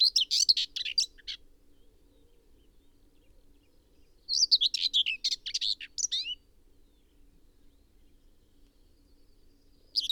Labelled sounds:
Common Whitethroat (Curruca communis)
- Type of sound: song
- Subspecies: communis
- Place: Ryedale District (near West Lutton), North Yorkshire, England, United Kingdom
- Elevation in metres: 100
- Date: 2018-06-07 07:19